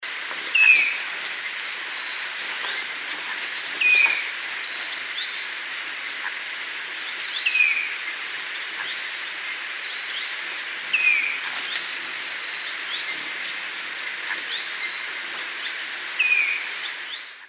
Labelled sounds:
Golden-faced Tyrannulet (Zimmerius chrysops)
- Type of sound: call
- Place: Reserva Rio Blanco, Aguas de Manizales, Manizales, Colombia
- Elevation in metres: 2580
- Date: 2012-04-19 18:02
- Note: By lodge